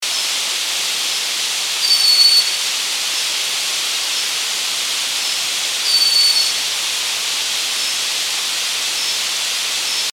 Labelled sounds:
Blue Whistling Thrush (Myophonus caeruleus)
- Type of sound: song
- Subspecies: dichrorhynchus
- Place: Tapan Road, West Sumatra, Sumatra, Indonesia
- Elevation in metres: 900
- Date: 2016-07-09 13:25